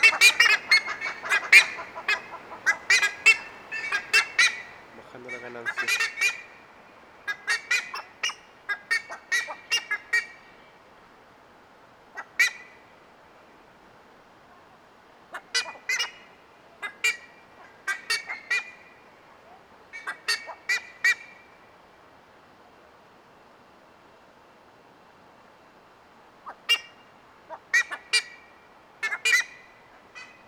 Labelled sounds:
Black-faced Ibis (Theristicus melanopis)